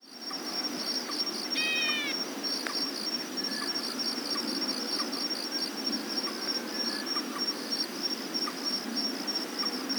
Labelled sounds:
Yellow-bellied Prinia (Prinia flaviventris)
- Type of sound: call
- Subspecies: sonitans
- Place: Shanshang District, Tainan City, Taiwan
- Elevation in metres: 40
- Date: 2020-12-12 08:11